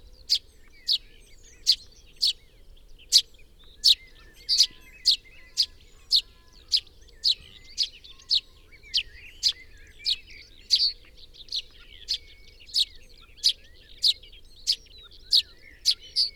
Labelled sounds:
Eurasian Tree Sparrow (Passer montanus)
- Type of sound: song